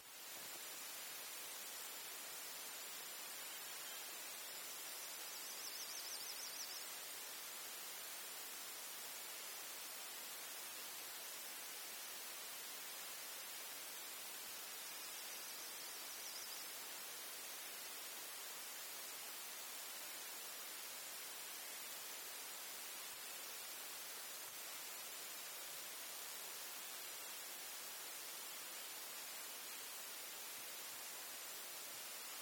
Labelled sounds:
Tooth-billed Wren (Odontorchilus cinereus)
- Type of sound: song
- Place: Jaci Paraná, Rondônia, Brazil
- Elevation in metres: 140
- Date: 2022-04-01 11:26
- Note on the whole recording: Terra firme rain forest